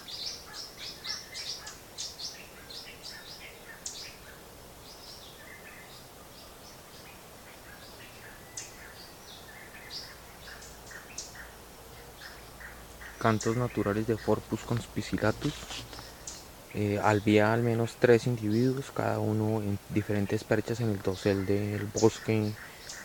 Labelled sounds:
Spectacled Parrotlet (Forpus conspicillatus)